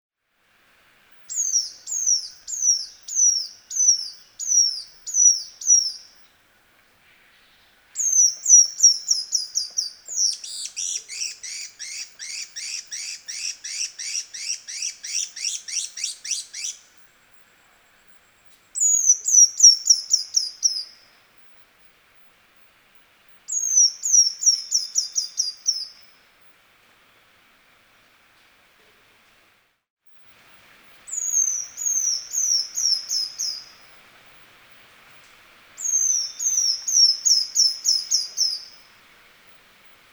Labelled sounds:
White-eyed Stipplethroat (Epinecrophylla leucophthalma)
- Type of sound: call, song
- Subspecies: sordida
- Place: Cristalino Jungle Lodge, MT, Brazil
- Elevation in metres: 200
- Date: 2011-08-22 8:40
- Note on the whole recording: In response to playback. With large understory flock